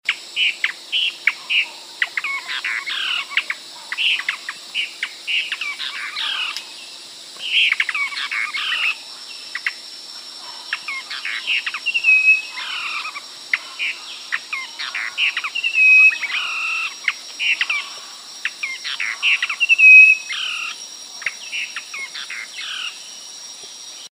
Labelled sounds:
Striped Wren-Babbler (Kenopia striata)
- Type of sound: agitated song?
- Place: Borneo Rainforest Lodge, Danum Valley, Sabah, Borneo, Malaysia
- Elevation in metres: 150
- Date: 2008-06-20